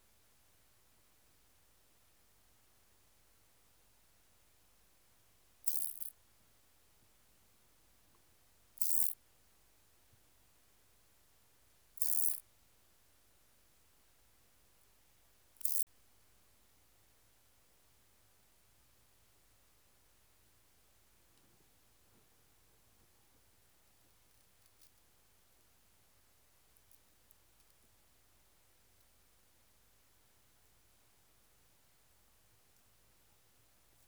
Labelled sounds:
Lesser Marsh Grasshopper (Chorthippus albomarginatus)
- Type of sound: calling song